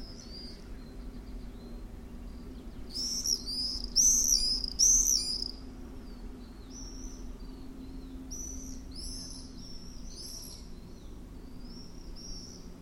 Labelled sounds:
Common Swift (Apus apus)
- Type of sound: song